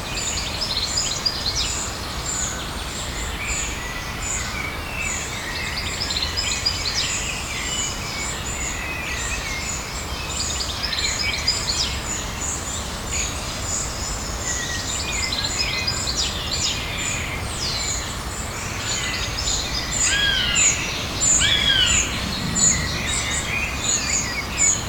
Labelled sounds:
Northern Goshawk (Accipiter gentilis)
- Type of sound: begging call